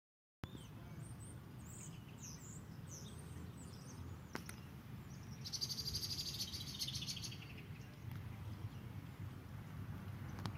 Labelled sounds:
Common Blackbird (Turdus merula)
- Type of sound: alarm call
- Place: Milano, Città Metropolitana di Milano, Lombardia, Italy
- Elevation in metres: 120
- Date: 2023-01-04 13:30